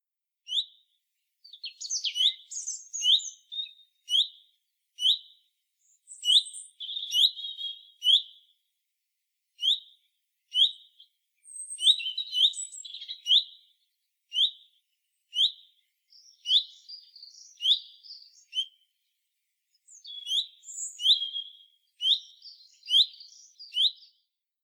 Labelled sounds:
Common Chaffinch (Fringilla coelebs)
- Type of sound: call
- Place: Essen-Fischlaken, Ruhrgebiet, Nordrhein-Westfalen, Germany
- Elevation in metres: 130
- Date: 2016-02-24 17:44